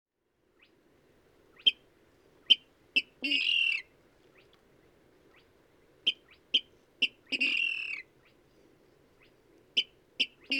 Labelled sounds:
Water Rail (Rallus aquaticus)
- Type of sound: song
- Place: Hedvigsnäs, Tibro, Västergötland, Sweden
- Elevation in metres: 120
- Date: 2016-07-04 23:53